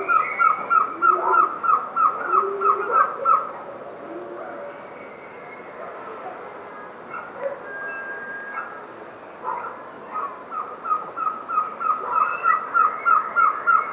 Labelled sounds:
Gartered Trogon (Trogon caligatus)
- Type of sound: song